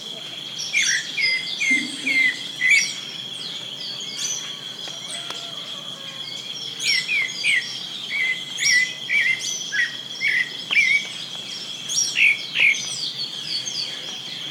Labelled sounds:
Pale-breasted Thrush (Turdus leucomelas)
- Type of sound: song